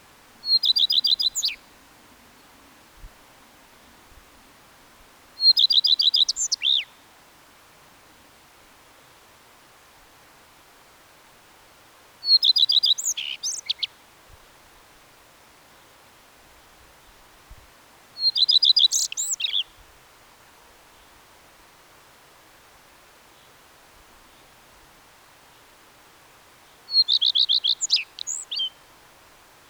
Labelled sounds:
Common Redstart (Phoenicurus phoenicurus)
- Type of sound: song